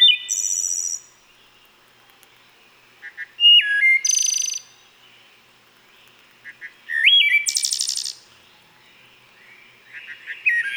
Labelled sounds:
Wood Thrush (Hylocichla mustelina)
- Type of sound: dawn song